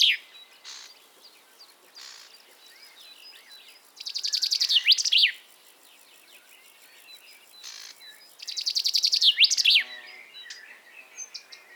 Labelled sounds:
Common Chaffinch (Fringilla coelebs)
- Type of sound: song